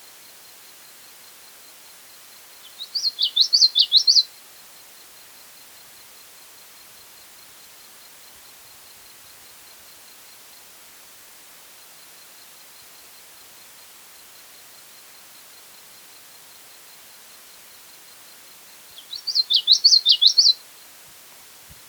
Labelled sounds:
Common Yellowthroat (Geothlypis trichas)
- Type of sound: song
- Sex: male
- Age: adult
- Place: Billy Lake, Inyo County, California, United States
- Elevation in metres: 1200
- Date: 2020-07-15 08:30
- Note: ATR 6550 mic Tascam DR-05 Audacity